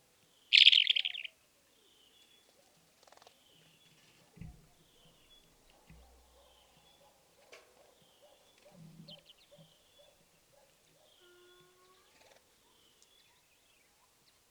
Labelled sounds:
Western Black-eared Wheatear (Oenanthe hispanica)
- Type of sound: song
- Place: Province de Boulemane, Fès-Meknès, Morocco
- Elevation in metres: 1100
- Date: 2019-05-12 06:00
- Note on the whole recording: White throat